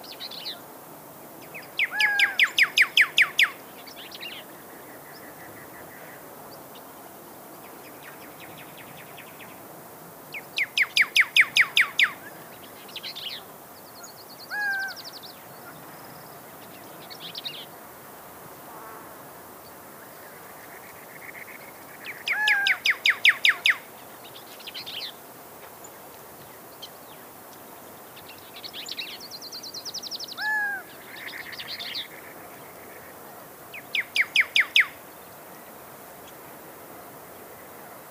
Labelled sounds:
Pyrrhuloxia (Cardinalis sinuatus)